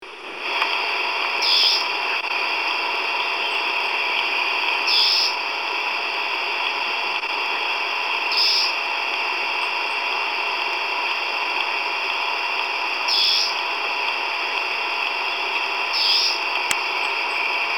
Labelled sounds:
White-crowned Forktail (Enicurus leschenaulti)
- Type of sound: call
- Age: adult
- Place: Paletwa (near Laile), Mindat, Chin State, Myanmar
- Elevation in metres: 260
- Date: 2012-11-14 10:00